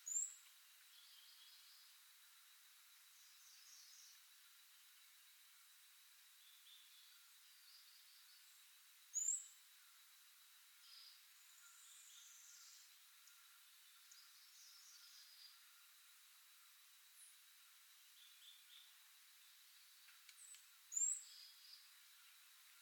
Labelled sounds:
Orange-breasted Fruiteater (Pipreola jucunda)
- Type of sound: call